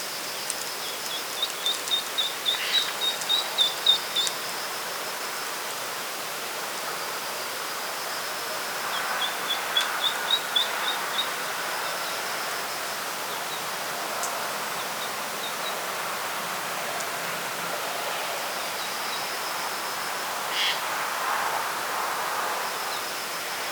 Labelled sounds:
Mallard (Anas platyrhynchos)
- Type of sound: call
- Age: juvenile
- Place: Conceição de Tavira, Tavira, Faro, Portugal
- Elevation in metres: 90
- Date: 2019-03-23 17:18
- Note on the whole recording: Gravador / Recorder - Zoom H1n - BOYA BY-MM1 Gravação feita num pequeno lago. / Recorded in a small lake